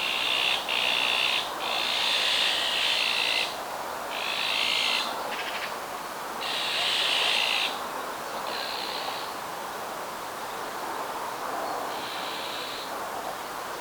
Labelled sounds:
Iberian Magpie (Cyanopica cooki)